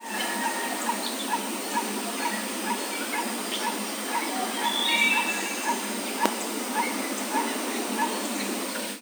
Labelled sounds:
North American Green Treefrog (Dryophytes cinereus)
- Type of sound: advertisement call
- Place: Cumming, Forsyth County, Georgia, United States
- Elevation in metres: 340
- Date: 2011-04-24 13:00